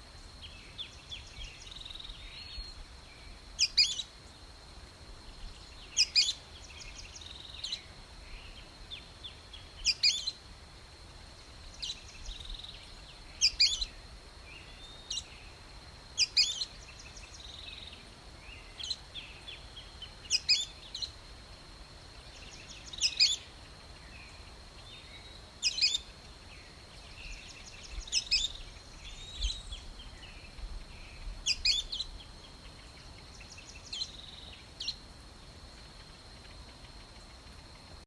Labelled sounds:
Sooty-fronted Spinetail (Synallaxis frontalis)
- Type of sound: song